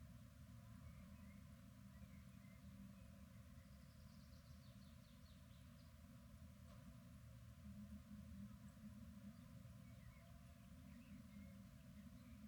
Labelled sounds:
Song Thrush (Turdus philomelos)